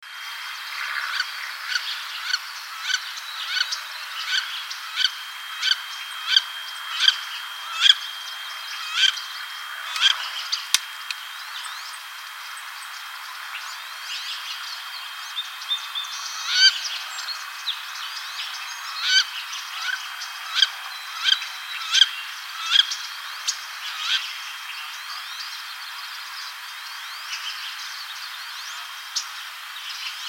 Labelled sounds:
Wood Duck (Aix sponsa)
- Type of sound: call
- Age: adult
- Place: Whitaker Ponds Nature Park, Portland, Multnomah County, Oregon, United States
- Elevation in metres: 0
- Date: 2019-04-21 14:40